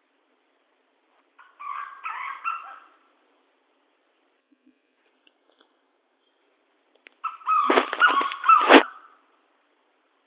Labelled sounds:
Grey Junglefowl (Gallus sonneratii)
- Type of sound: call